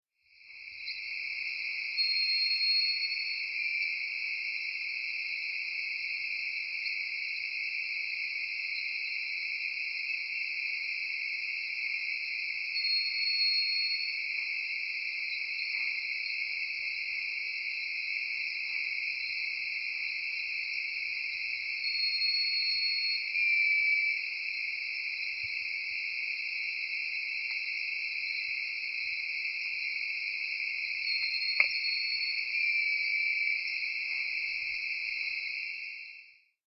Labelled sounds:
Paramo Seedeater (Catamenia homochroa)
- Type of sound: song
- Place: RNA El Colibrí del Sol, Páramo de Frontino, Antioquia, Colombia
- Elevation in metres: 3150
- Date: 2011-02-07 08:00